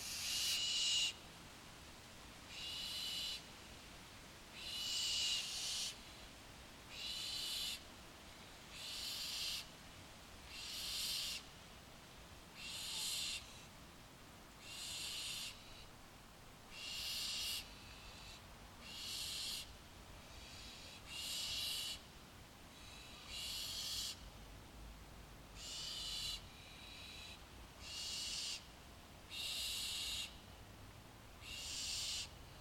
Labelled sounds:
Western Barn Owl (Tyto alba)
- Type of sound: begging call